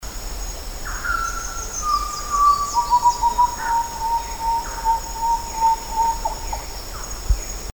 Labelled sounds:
Hooded Butcherbird (Cracticus cassicus)
- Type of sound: Song
- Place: near Wailebed, Batanta Island, Papua Barat, Indonesia
- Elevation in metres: 50
- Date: 2008-08-25